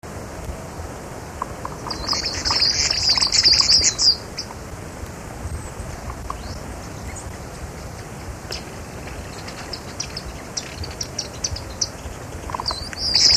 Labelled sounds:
White-winged Black Tyrant (Knipolegus aterrimus)
- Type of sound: call
- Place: Cochabamba: 1 km NNW Saila Pata, Ayopaya range, Bolivia
- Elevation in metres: 3100
- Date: 1997-10-10 08:00
- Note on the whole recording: Five males displaying together. One male perched on top of a 5 m high tree, holding wings raised above head, the others perching at lower levels in the same tree and adjacent bushes, occasionally performing the typical shooting straight up a m or two and down to the same place. The entire group moved from place to place, some 20 to 30 m each time. Weather sunny. Ref.: CLXIB 402-429